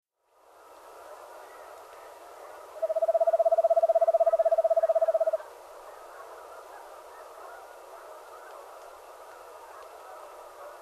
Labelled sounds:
Eastern Screech Owl (Megascops asio)
- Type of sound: song
- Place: Bombay Hook National Wildlife Refuge, Smyrna, Delaware, United States
- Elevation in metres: 0
- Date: 2013-01-13 01:00